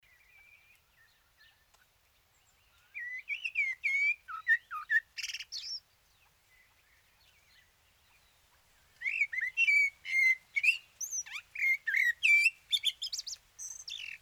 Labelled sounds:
Common Blackbird (Turdus merula)
- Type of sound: song
- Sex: female, male
- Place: laguna del rincón, córdoba, andalucía, Spain
- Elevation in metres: 340
- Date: 2018-04-08